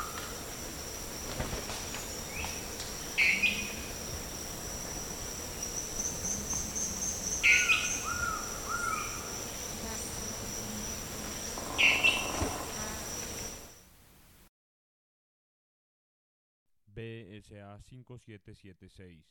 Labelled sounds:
Lawrence's Thrush (Turdus lawrencii)